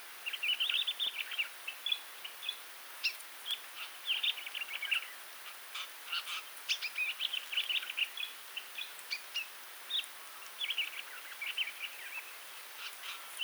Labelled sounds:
Whistling Cisticola (Cisticola lateralis)